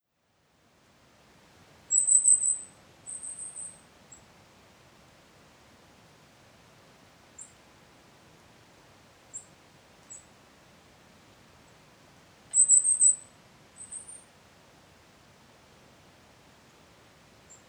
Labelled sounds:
Goldcrest (Regulus regulus)
- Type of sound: call
- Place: Stor-Bränntjärnmyran, Vindeln Municipality, Västerbottens län, Sweden
- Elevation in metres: 220
- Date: 2021-09-20 14:00